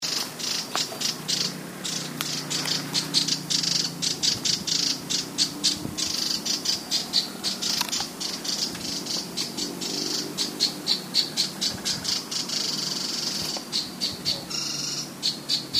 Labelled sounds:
Rufous-faced Warbler (Abroscopus albogularis)
- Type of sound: Call
- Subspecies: fulvifacies
- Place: Dasyueshan trail near 15k, Taiwan
- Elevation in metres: 1100
- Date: 2010-05-16 11:24
- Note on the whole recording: Alarm call in the bambo forest